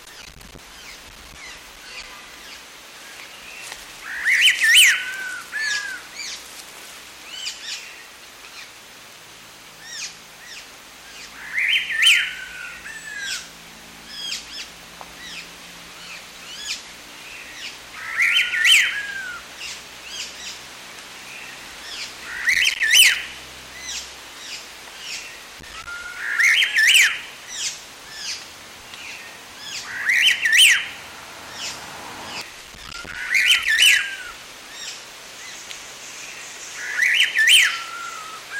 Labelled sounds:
Malayan Laughingthrush (Trochalopteron peninsulae)
- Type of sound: call, song
- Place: Fraser's Hill, Pahang, Malaysia
- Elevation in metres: 1200
- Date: 2014-07-27 15:00